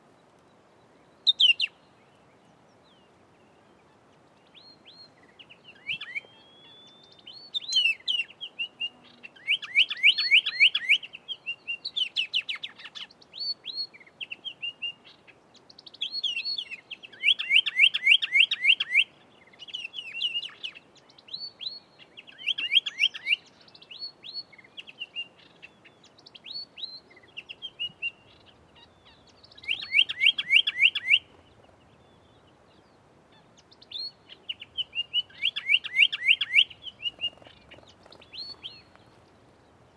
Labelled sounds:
Grey Tit (Melaniparus afer)
- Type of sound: song
- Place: Aberdeen Plain, Western District, Eastern Cape, South Africa
- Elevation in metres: 460
- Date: 2018-11-04 11:30
- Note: Two birds seen and heard singing while foraging in Acacia Karoo trees in the southern Karoo